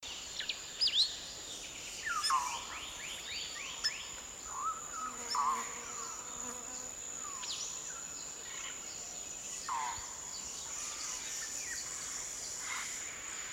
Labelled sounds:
Grey Parrot (Psittacus erithacus)
- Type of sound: call
- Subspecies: erithacus
- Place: Santo Antonio, Principe, Sao Tome
- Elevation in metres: 70
- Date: 2016-07-17 17:12
- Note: Nova Cuba Trail